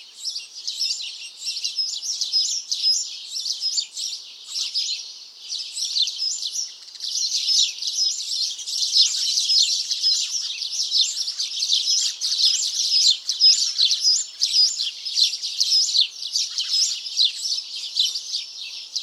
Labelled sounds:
Spanish Sparrow (Passer hispaniolensis)